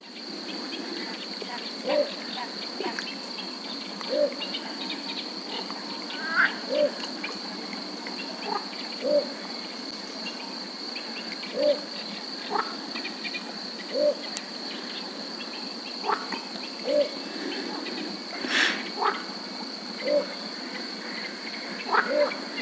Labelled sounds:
Little Bittern (Ixobrychus minutus)
- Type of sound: song
- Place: Puidoux, Lavaux-Oron, Vaud, Switzerland
- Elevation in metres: 650
- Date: 2014-06-14 06:00